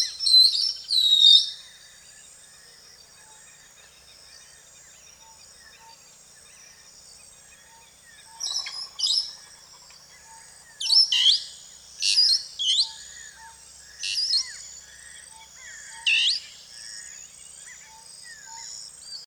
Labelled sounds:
Meyer's Parrot (Poicephalus meyeri)
- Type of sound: song